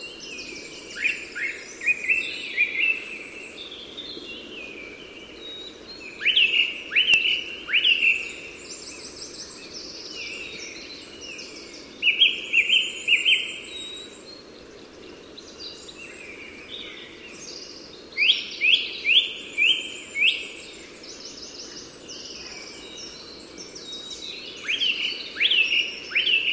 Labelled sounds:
Song Thrush (Turdus philomelos)
- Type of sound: song